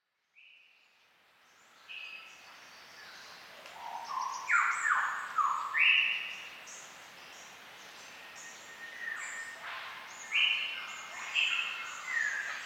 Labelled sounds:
Albert's Lyrebird (Menura alberti)
- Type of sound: song
- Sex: male
- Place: Border Ranges National Park (near Border Ranges), New South Wales, Australia
- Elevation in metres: 800
- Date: 2013-07-16 09:00
- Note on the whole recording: Song phrases and mimicry of Satin Bowerbird, Eastern Whipbird, Laughing Kookaburra & Australian Logrunner